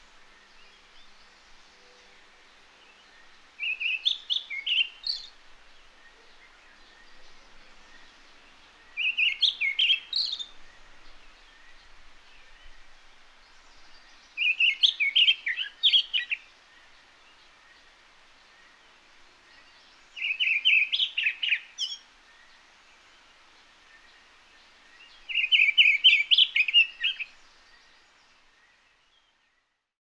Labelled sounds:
Karoo Thrush (Turdus smithi)
- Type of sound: song